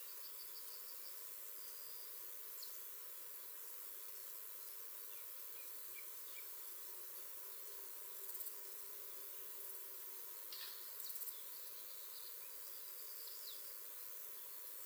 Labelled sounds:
Eurasian Blackcap (Sylvia atricapilla)
- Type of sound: song